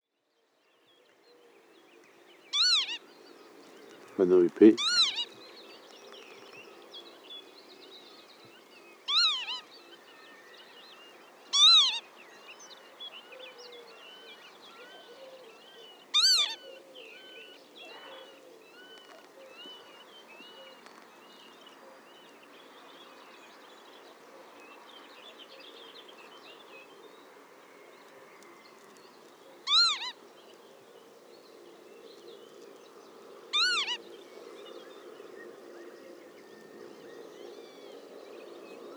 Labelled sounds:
Northern Lapwing (Vanellus vanellus)
- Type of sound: call
- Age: adult
- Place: Arrondissement des Sables-d'Olonne (near Le Perrier), Vendée, Pays de la Loire, France
- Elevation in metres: 0
- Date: 2022-04-21 12:12